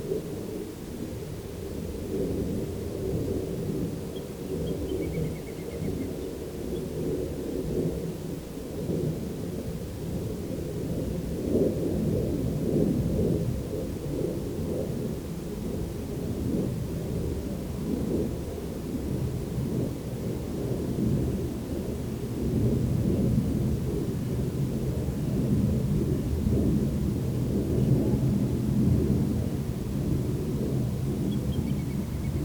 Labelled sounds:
Little Grebe (Tachybaptus ruficollis)
- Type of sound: nocturnal flight call